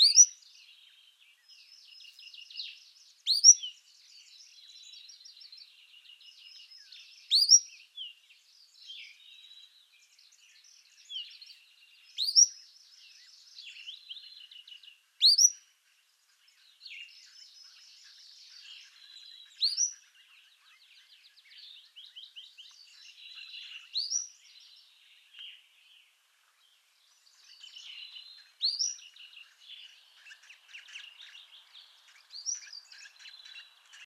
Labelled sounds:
Cordilleran Flycatcher (Empidonax occidentalis)
- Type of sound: call